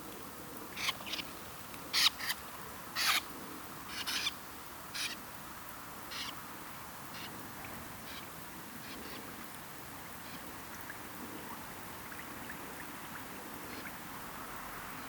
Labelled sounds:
Common Snipe (Gallinago gallinago)
- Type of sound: flight call, nocturnal flight call
- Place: Gif-sur-Yvette, Essonne, Île-de-France, France
- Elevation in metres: 60
- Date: 2020-12-08 17:30